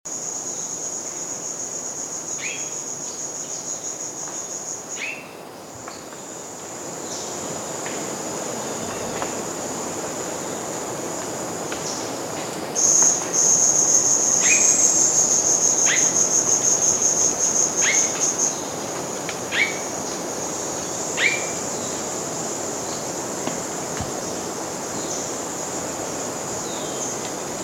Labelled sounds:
Blue-rumped Manakin (Lepidothrix isidorei)
- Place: PNN Picachos, río Pato cuenca alta, Colombia
- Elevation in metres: 1300
- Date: 1997-11-01